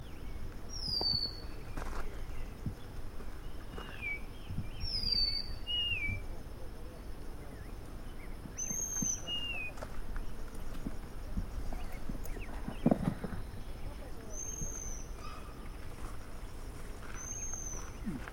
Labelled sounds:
Plumbeous-backed Thrush (Turdus reevei)
- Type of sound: call
- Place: Via Antigua a Linderos, Barrio Linderos. Towards Sendero El Limo. West of Vilcabamba, Loja, Ecuador
- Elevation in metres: 1500
- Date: 2020-02-04 17:12